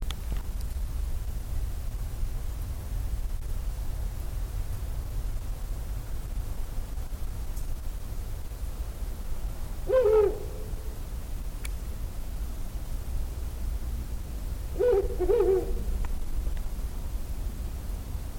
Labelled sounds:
Ural Owl (Strix uralensis)
- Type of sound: call
- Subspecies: fuscescens
- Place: Miike Lake Kagoshima, Japan
- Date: 2014-05-28 18:30